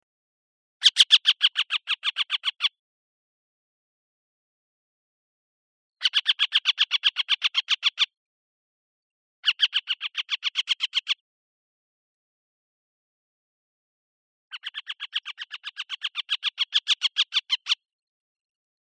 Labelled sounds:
Montagu's Harrier (Circus pygargus)
- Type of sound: alarm call, flight call
- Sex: female
- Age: adult
- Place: Powiat łowicki, województwo łódzkie, Poland
- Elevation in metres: 80
- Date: 2020-07-03 12:00